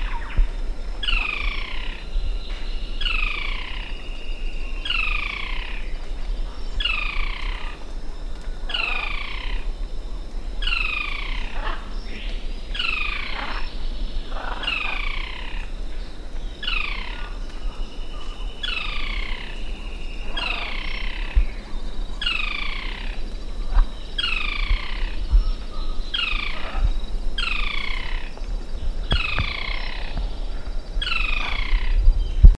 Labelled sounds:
Chestnut-crowned Foliage-gleaner (Automolus rufipileatus)
- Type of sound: call